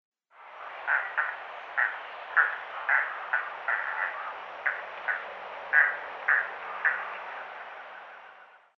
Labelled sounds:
White-mantled Barbet (Capito hypoleucus)
- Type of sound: call
- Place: Estacion La Pradera (parte alta), Municipio Don Matias, Antioquia, Colombia
- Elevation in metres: 1450
- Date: 2000-06-19
- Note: Coordinates: 6º32´N 75º15´W